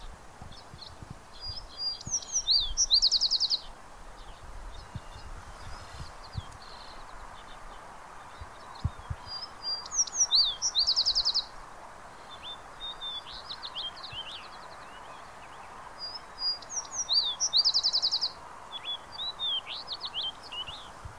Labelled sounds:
American Tree Sparrow (Spizelloides arborea)
- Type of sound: song
- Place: Salmon Lake, Nome Census Area, Alaska, United States
- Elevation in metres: 140
- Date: 2017-06-03 06:30